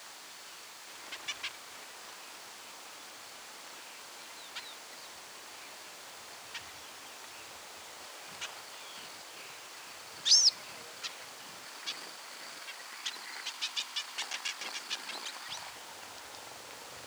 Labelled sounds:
Andean Siskin (Spinus spinescens)
- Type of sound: call, flight call
- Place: Laguna Negra, Via Nevado del Ruiz, Manizales, Caldas, Colombia
- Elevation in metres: 3850
- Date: 2022-08-06 17:00